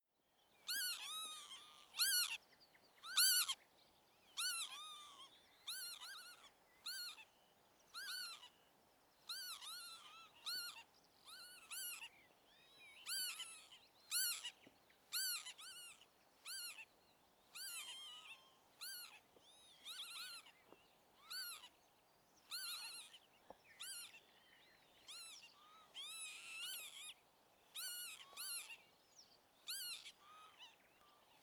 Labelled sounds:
Northern Lapwing (Vanellus vanellus)
- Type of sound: alarm call, flight call
- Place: Coastal meadows near Põgari-Sassi, Estonia
- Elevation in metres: 0
- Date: 2019-06-03 08:00